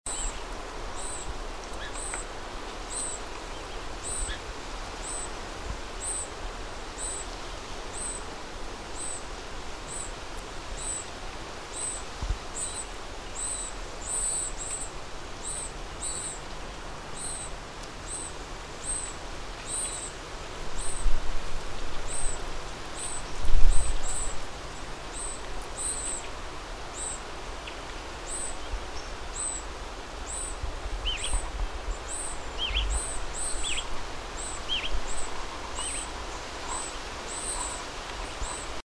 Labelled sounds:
Song Sparrow (Melospiza melodia)